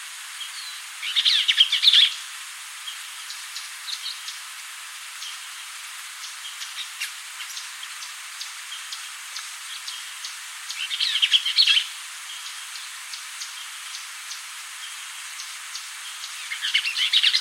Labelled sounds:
Bell's Vireo (Vireo bellii)
- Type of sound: song
- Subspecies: arizonae
- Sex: male
- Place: Boyce Thompson Arboretum, Superior, Arizona, United States
- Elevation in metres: 750
- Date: 2015-08-23 08:30